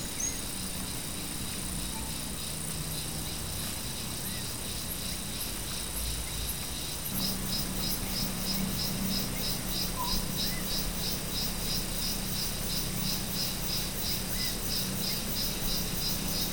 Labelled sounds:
Malayan Partridge (Arborophila campbelli)
- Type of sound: call